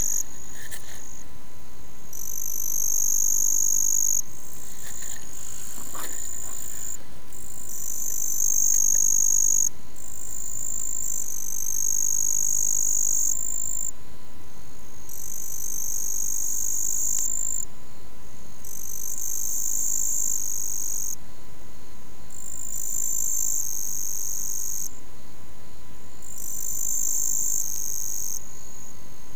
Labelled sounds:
Pteronemobius heydenii
- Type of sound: calling song